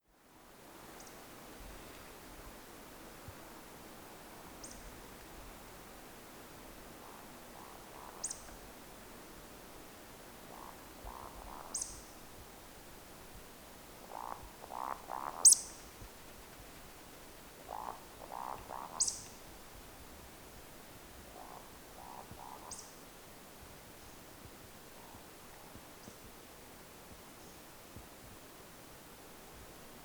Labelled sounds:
Eurasian Woodcock (Scolopax rusticola)
- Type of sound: song
- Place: Azores, Portugal
- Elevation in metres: 600
- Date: 2015-07-04 21:30
- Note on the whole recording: Flying above Cryptomeria plantations